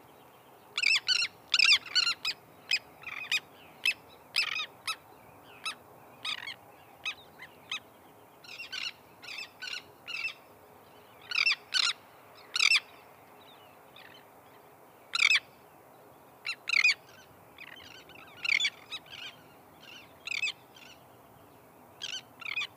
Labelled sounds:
Elegant Tern (Thalasseus elegans)
- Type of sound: flight call